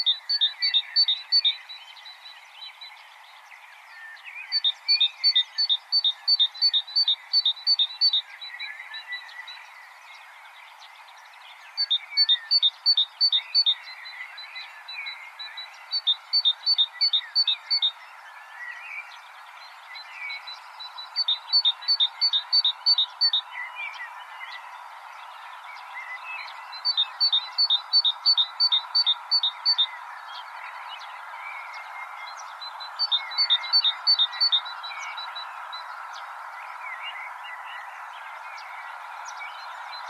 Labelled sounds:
Great Tit (Parus major)
- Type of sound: song